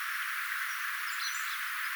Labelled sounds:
Richard's Pipit (Anthus richardi)
- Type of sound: flight call
- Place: Vijfhoek Diemen, Netherlands
- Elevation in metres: 0
- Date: 2019-10-13 07:47
- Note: We had some doubts about this far-away House Sparrow. Willem asked me to check for RP. and it turned out to be one